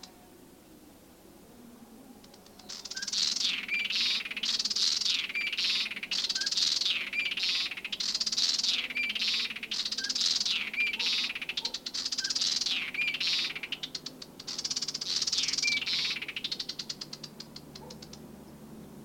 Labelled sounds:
Apolinar's Wren (Cistothorus apolinari)
- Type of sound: duet